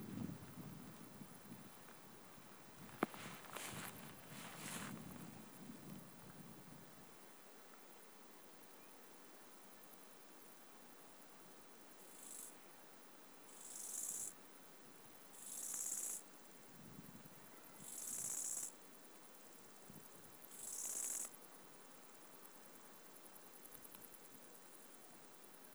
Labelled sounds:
Eisentraut's Bow-winged Grasshopper (Chorthippus eisentrauti)
- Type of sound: calling song